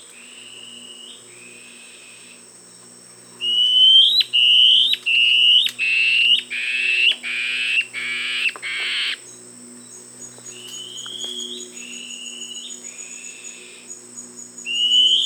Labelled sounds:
White-throated Antbird (Oneillornis salvini)
- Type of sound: song